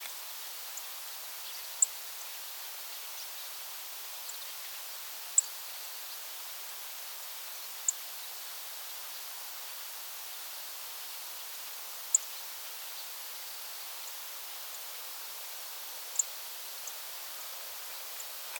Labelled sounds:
Japanese Reed Bunting (Emberiza yessoensis)
- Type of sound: call
- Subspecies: continentalis
- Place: 大宁水库及其东部永定河废弃河道, Beijing, China
- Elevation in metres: 60
- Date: 2022-10-30 09:57
- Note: bird calling in dry grasslands